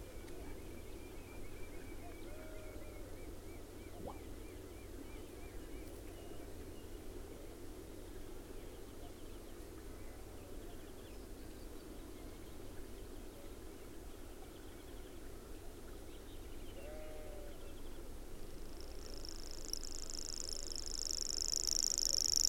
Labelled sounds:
Common Grasshopper Warbler (Locustella naevia)
- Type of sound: song